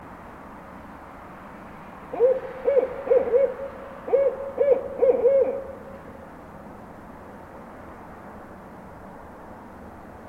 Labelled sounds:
Barred Owl (Strix varia)
- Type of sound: song
- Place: Kennebec Road, Hampden, Penobscot County, Maine, United States
- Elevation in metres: 60
- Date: 2017-07-22 22:25
- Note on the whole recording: Recorded at a range of about 30 meters while the bird was perched in a grove of eastern white pines. Distant noise from interstate 95 is also audible. Unfortunately, so is some handling noise. Equipment: Sony PCM-M10 recorder and a Sennheiser ME67 microphone. Edits to the file: trimmed at both ends